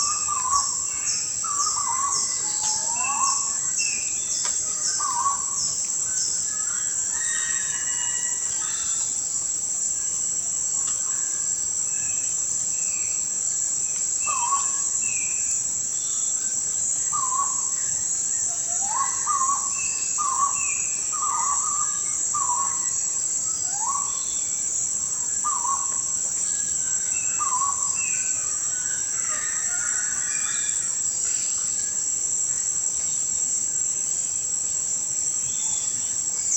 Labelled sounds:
Purple-throated Fruitcrow (Querula purpurata)
- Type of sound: song
- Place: Pipeline Road, Soberania National Park, Panama
- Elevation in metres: 70
- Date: 2020-07-07 07:28